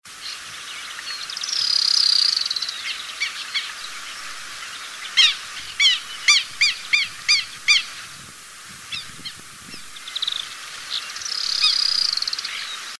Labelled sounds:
Short-billed Canastero (Asthenes baeri)
- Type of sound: song
- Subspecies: baeri
- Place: Perdices, Gualeguaychú, Entre Ríos, Argentina
- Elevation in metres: 20
- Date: 2007-12-08